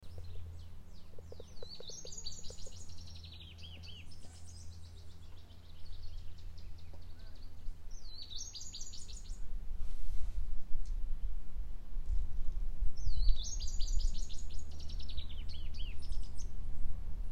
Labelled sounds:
Tricolored Brushfinch (Atlapetes tricolor)
- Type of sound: song
- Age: adult
- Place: Chinchao, Huánuco, Huánuco, Peru
- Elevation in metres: 2400
- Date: 2019-06-23 10:35
- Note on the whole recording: Recording not modified. Trashed primary cloudforest with good patches left; this bird was accompanied by another adult near to a 'treefall' next to a dirt road (Paty Trail). Singing from inside a low solitary bush